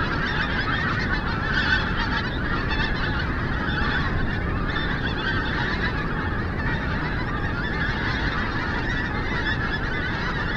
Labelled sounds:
Pink-footed Goose (Anser brachyrhynchus)